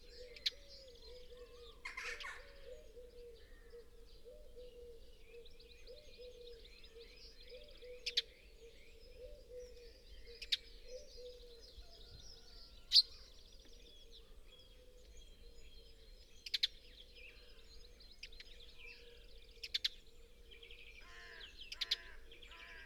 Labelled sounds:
Eurasian Tree Sparrow (Passer montanus)
- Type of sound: call